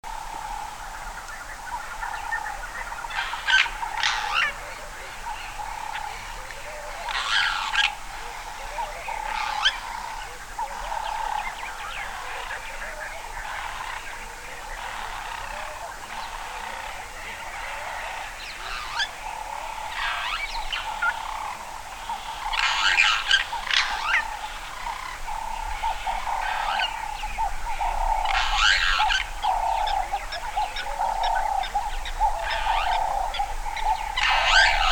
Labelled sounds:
Burchell's Starling (Lamprotornis australis)
- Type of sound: song
- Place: Monte Christo, Joe's place, Namibia
- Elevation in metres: 1400
- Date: 2013-11-02 06:36